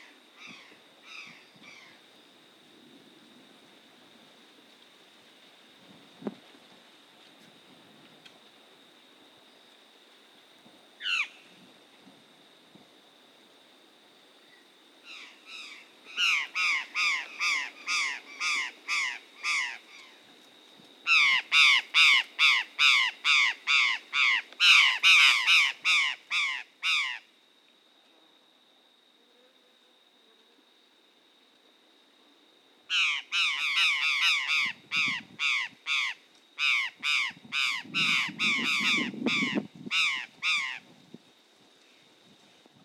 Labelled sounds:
Curl-crested Jay (Cyanocorax cristatellus)